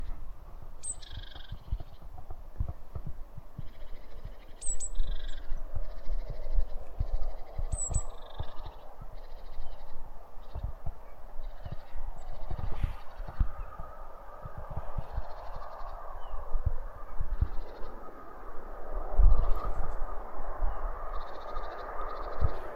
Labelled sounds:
Great Tit (Parus major)
- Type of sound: call, song
- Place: Peine (near Edemissen), Niedersachsen, Germany
- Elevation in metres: 50
- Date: 2021-01-09 15:05
- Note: Normal song/ call